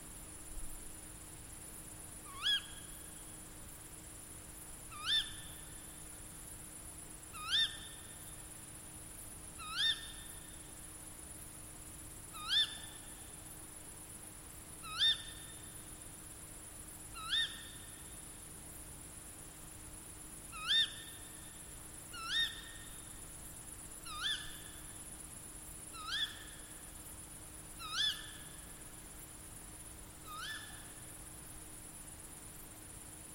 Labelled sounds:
Tawny Owl (Strix aluco)
- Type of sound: call
- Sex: female
- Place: Châtel-Montagne, Allier, Auvergne, France
- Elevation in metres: 750
- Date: 2015-08-09 23:00
- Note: VERY Loud and Clear